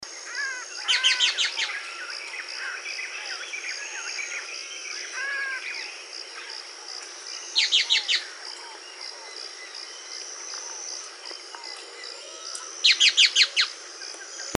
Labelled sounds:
Fuscous Flycatcher (Cnemotriccus fuscatus)
- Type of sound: call
- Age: adult
- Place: complexo cárstico rio da Conceição, Taguatinga, Tocantins, Brazil
- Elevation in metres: 550
- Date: 2012-05-09 07:00